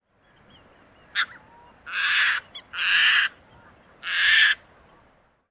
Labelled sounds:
Caspian Tern (Hydroprogne caspia)
- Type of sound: flight call
- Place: Lövöbådan, Västerbottens län, Sweden
- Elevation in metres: 0
- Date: 2019-05-10 07:00